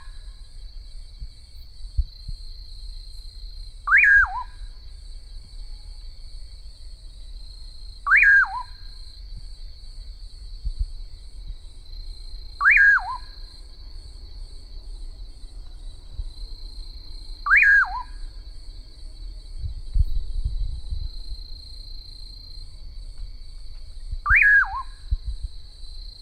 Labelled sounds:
Pauraque (Nyctidromus albicollis)
- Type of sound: song